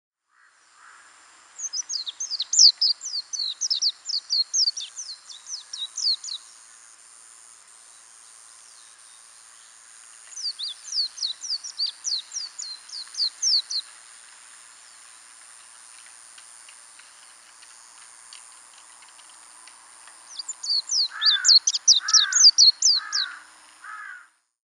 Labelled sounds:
Warbling White-eye (Zosterops japonicus)
- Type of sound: song
- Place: Banna Park, Ishigaki-jima, Japan
- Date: 2015-05-27 7:30